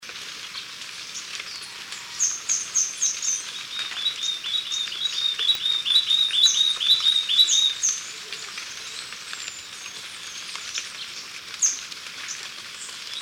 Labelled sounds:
Olivaceous Greenlet (Hylophilus olivaceus)
- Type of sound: song
- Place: Sucumbíos: 17 km WSW Lumbaqui, Ecuador
- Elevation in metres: 1050
- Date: 1993-10-10